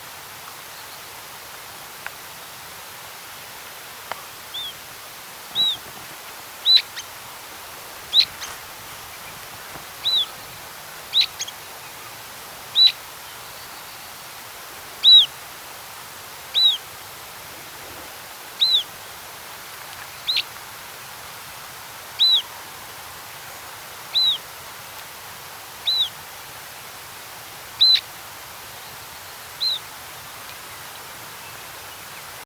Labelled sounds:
American Grey Flycatcher (Empidonax wrightii)